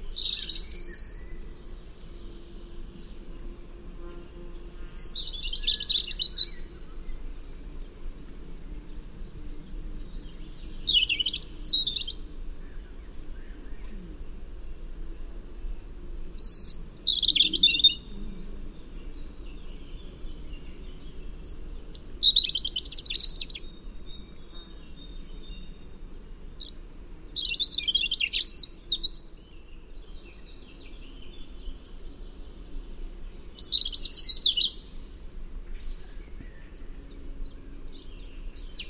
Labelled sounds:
European Robin (Erithacus rubecula)
- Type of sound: song